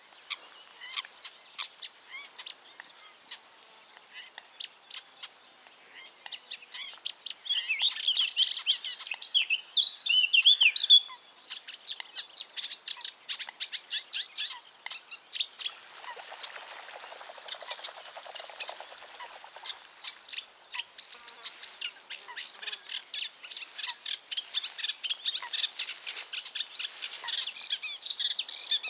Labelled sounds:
Sedge Warbler (Acrocephalus schoenobaenus)
- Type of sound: call
- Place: Saulgé, Vienne, Aquitaine-Limousin-Poitou-Charentes, France
- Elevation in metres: 130
- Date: 2022-04-24 12:00